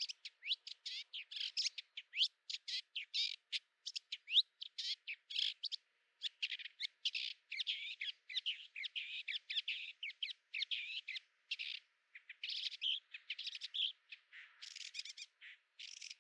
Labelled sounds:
Woodchat Shrike (Lanius senator)
- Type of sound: song